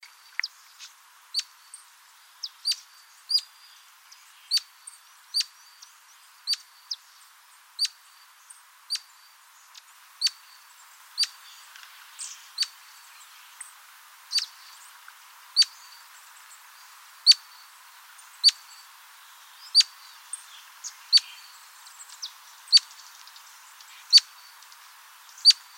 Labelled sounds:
Giant Hummingbird (Patagona gigas)
- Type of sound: call
- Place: Quillacollo, Cochabamba, Bolivia
- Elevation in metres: 3700
- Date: 2015-05-07 08:30